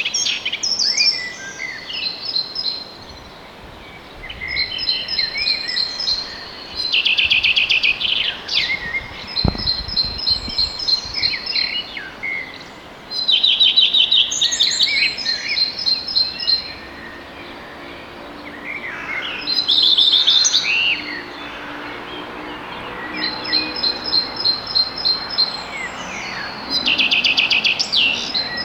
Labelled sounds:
Common Redstart (Phoenicurus phoenicurus)